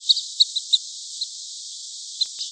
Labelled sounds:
Little Stint (Calidris minuta)
- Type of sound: flight call
- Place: Momas, Pyrénées-Atlantiques, Aquitaine, France
- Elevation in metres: 150
- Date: 2013-09-22 19:00
- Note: alert calls of 2 birds while flying off